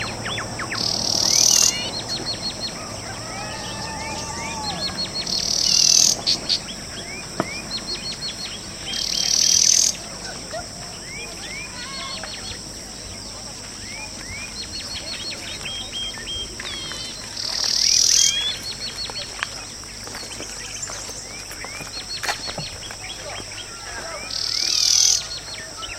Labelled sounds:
Winding Cisticola (Cisticola marginatus)
- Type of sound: song
- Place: Queen Elizabeth National Park, Bushenyi, Western Region, Uganda
- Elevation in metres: 950
- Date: 2013-02-24 08:30